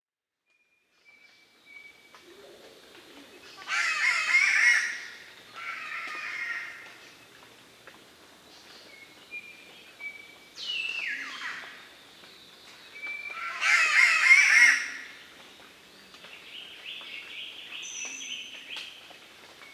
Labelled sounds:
Spotted Catbird (Ailuroedus maculosus)
- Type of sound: song
- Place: Wooroonooran, Tablelands Regional, Queensland, Australia
- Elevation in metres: 750
- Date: 2018-08-25 07:00